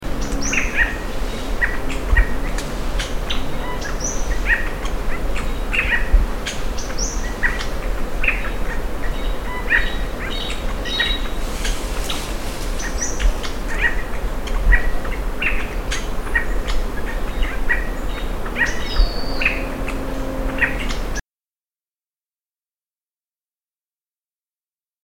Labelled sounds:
Blue-crowned Chlorophonia (Chlorophonia occipitalis)
- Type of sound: song
- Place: Mexico, Chiapas El Triunfo
- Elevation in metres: 1600
- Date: 2012-02-24